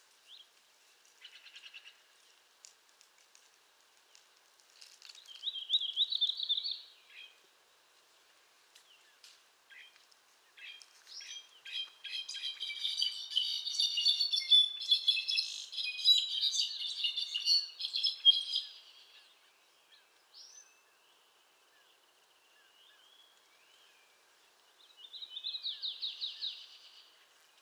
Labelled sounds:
Painted Whitestart (Myioborus pictus)
- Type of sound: song